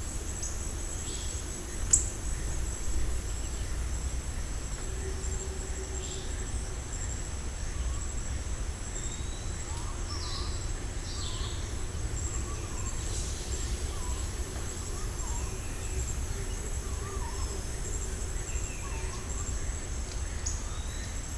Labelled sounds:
Slate-colored Grosbeak (Saltator grossus)